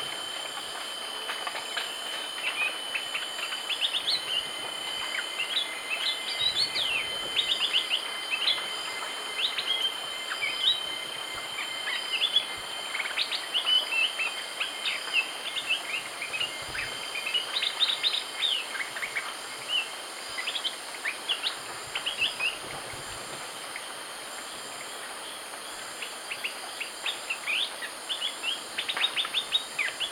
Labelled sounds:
Grey-bellied Bulbul (Ixodia cyaniventris)
- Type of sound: song